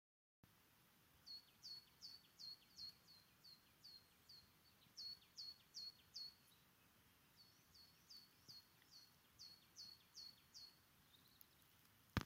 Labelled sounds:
Marsh Tit (Poecile palustris)
- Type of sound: song
- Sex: male
- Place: Chiusi della Verna (near Sarna), Provincia di Arezzo, Toscana, Italy
- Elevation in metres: 600
- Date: 2021-02-22 15:00